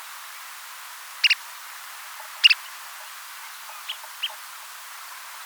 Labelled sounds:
Kentish Plover (Charadrius alexandrinus)
- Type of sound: flight call
- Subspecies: alexandrinus
- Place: Alvor, Portimão, Faro, Portugal
- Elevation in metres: 0
- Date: 2019-06-28 07:00